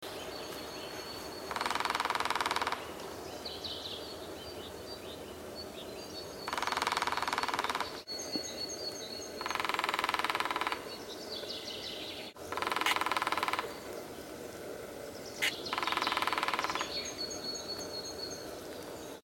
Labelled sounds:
Lesser Spotted Woodpecker (Dryobates minor)
- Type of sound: drumming
- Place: Draved skov, Løgumkloster, Tønder, Denmark
- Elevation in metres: 30
- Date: 2013-03-05 07:00